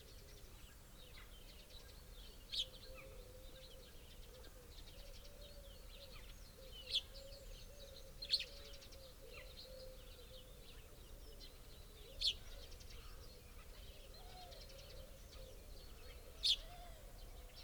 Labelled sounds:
Eurasian Tree Sparrow (Passer montanus)
- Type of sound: call